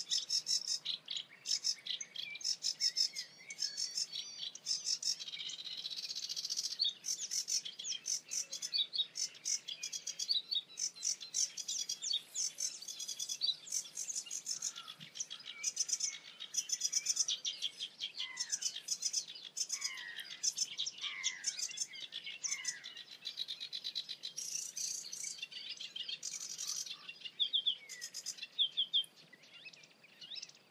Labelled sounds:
Sedge Warbler (Acrocephalus schoenobaenus)
- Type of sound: song